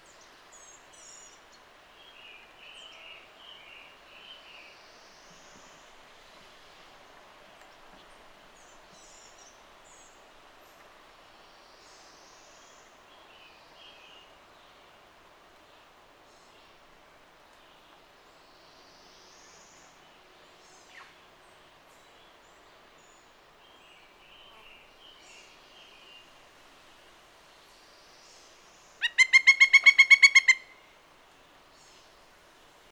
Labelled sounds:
Pileated Woodpecker (Dryocopus pileatus)
- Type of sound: call